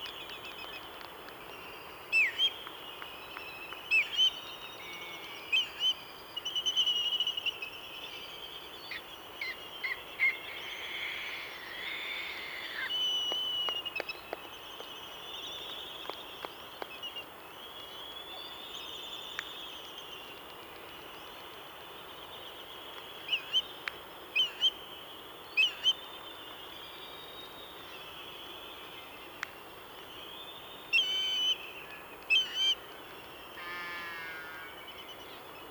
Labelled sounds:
Bristle-thighed Curlew (Numenius tahitiensis)
- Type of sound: call